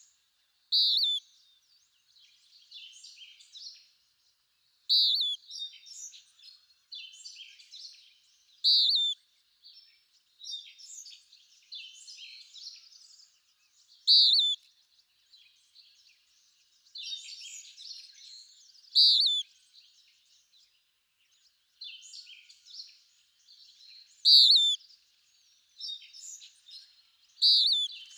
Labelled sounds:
Western Wood Pewee (Contopus sordidulus)
- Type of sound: song
- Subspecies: sordidulus
- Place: San Pablo Etla, Oaxaca, Mexico
- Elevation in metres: 1700
- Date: 2021-04-18 07:30